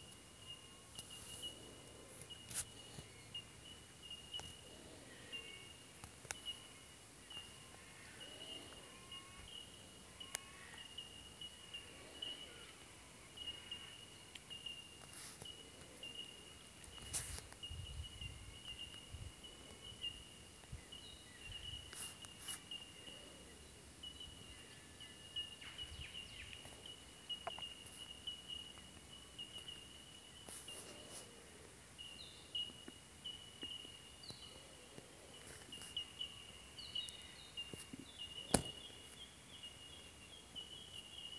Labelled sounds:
Bell Miner (Manorina melanophrys)
- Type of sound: call